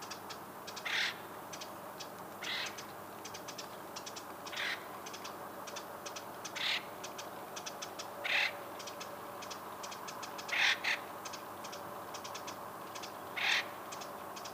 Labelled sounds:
Acorn Woodpecker (Melanerpes formicivorus)
- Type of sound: call